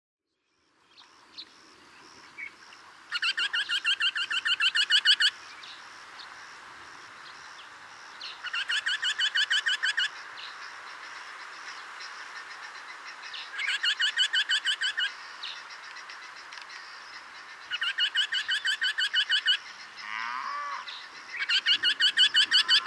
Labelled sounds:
Red-throated Wryneck (Jynx ruficollis)
- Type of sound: call
- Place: Memel area, Free State, South Africa
- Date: 2014-10-25 15:00